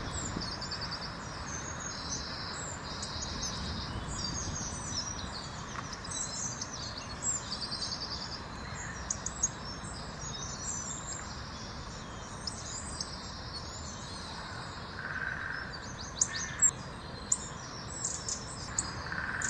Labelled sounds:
Hawfinch (Coccothraustes coccothraustes)
- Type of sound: call